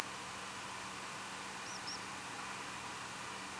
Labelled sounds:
Tree Pipit (Anthus trivialis)
- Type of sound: nocturnal flight call
- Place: Skanörs södra stadspark, Vellinge Municipality, Skåne län, Sweden
- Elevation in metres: 0
- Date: 2020-09-14 20:58